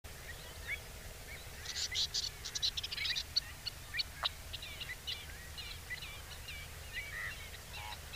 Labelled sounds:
Little Tern (Sternula albifrons)
- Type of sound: call
- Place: salinas de bonanza, sanlúcar de barrameda, cádiz, andalucía, Spain
- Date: 2016-06-18